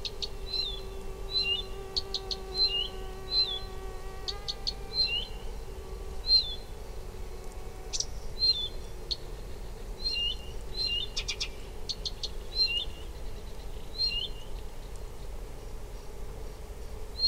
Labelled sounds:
Blyth's Reed Warbler (Acrocephalus dumetorum)